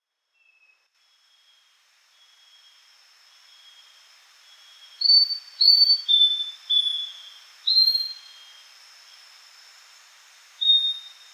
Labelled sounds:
Southern Nightingale-Wren (Microcerculus marginatus)
- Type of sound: song
- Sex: male
- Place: Hotel Tinamú Birding Nature Reserve, Colombia
- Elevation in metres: 1200
- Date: 2022-07-08 17:59